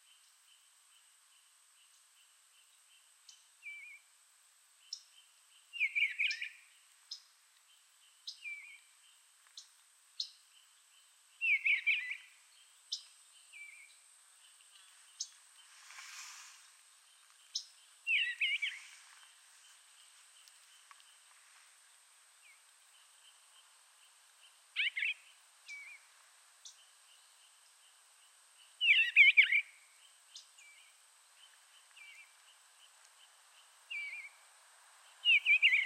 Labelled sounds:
Eastern Bluebird (Sialia sialis)